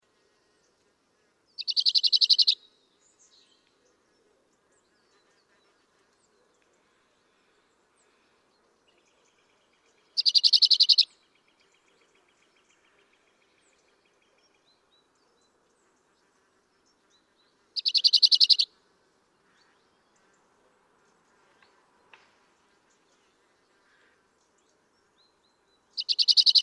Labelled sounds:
Cirl Bunting (Emberiza cirlus)
- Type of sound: song
- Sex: male
- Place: Esparreguera, Baix Llobregat, Catalunya, Spain
- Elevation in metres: 240
- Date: 2020-10-31 10:00